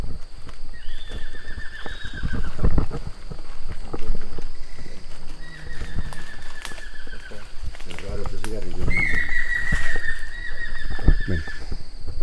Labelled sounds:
Amazonian Barred Woodcreeper (Dendrocolaptes certhia)
- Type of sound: song
- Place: Cerro Capricho, San José Del Guaviare, Guaviare, Colombia
- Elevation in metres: 260
- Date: 2016-10-20 13:00
- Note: A couple of D. certhia inside of secondary forest